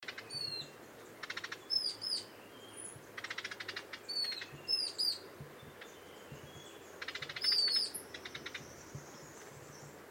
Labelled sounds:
Bar-winged Wood Wren (Henicorhina leucoptera)
- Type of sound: call
- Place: Garcia Trail, Abra Patricia, Peru
- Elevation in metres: 1900
- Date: 2015-06-22 07:00